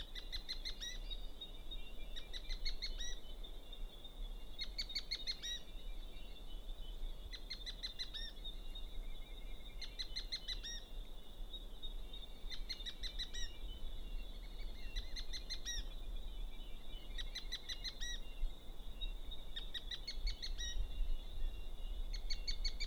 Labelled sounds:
Rusty-headed Spinetail (Synallaxis fuscorufa)
- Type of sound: song